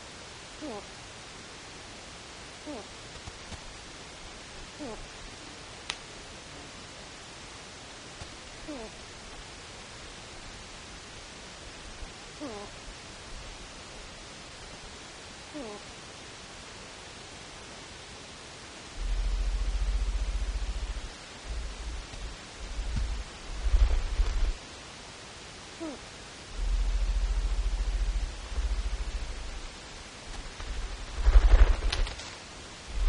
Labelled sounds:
Spruce Grouse (Canachites canadensis)